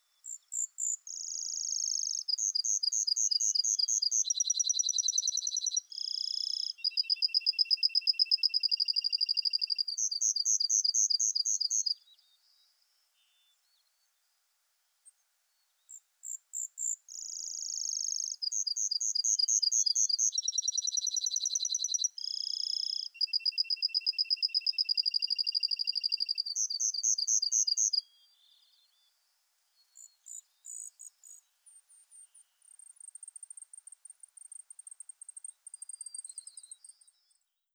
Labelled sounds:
Brewer's Sparrow (Spizella breweri)
- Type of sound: song